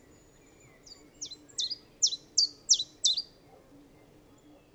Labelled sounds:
Common Chiffchaff (Phylloscopus collybita)
- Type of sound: song
- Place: Arrondissement de Prades (near Arboussols), Pyrénées-Orientales, Occitanie, France
- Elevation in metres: 650
- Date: 2021-03-28 13:21